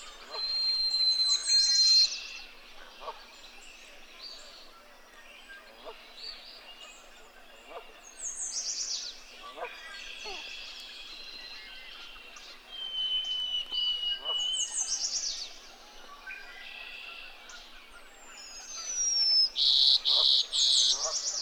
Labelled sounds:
Harris's Sparrow (Zonotrichia querula)